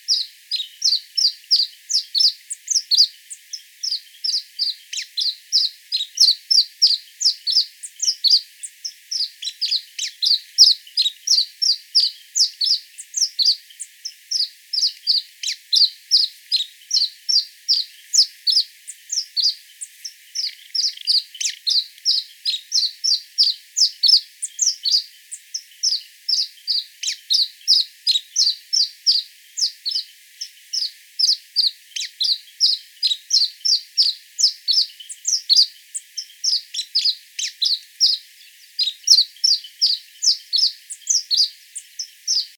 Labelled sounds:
Glossy Flowerpiercer (Diglossa lafresnayii)
- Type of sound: song